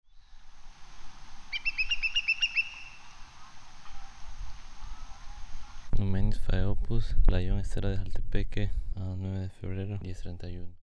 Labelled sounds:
Hudsonian Whimbrel (Numenius hudsonicus)
- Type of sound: song
- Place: La Paz, El Salvador
- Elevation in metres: 10
- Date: 2017-02-09 11:00